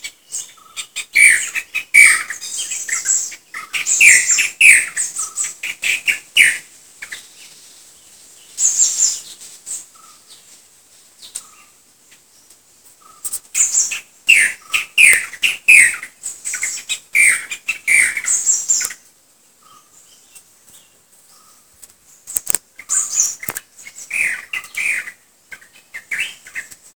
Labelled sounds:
Bronzed Drongo (Dicrurus aeneus)